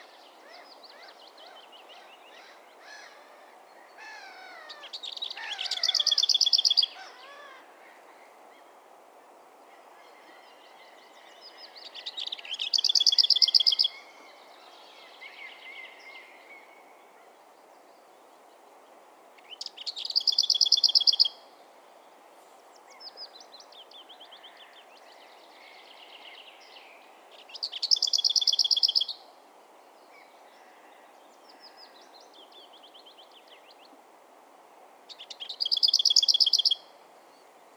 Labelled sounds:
Lesser Whitethroat (Curruca curruca)
- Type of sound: song